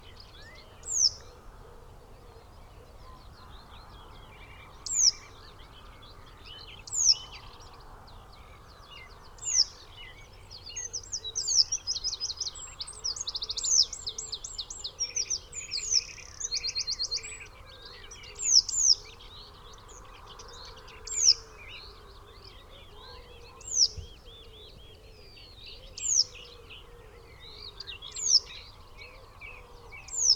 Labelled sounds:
Western Yellow Wagtail (Motacilla flava)
- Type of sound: call
- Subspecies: flavissima
- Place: Ryedale District, (near Helperthorpe), North Yorkshire, England, United Kingdom
- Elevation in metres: 80
- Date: 2019-05-12 06:51